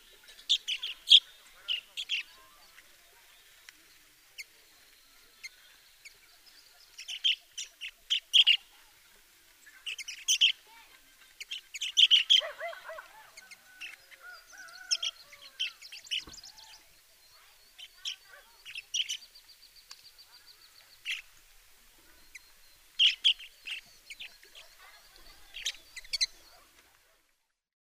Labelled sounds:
Grey-headed Lovebird (Agapornis canus)
- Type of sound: call